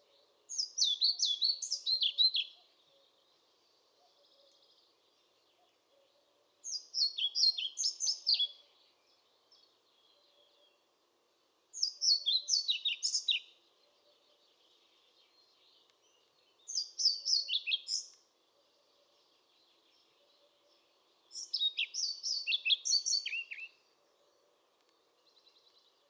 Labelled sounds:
European Pied Flycatcher (Ficedula hypoleuca)
- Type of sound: song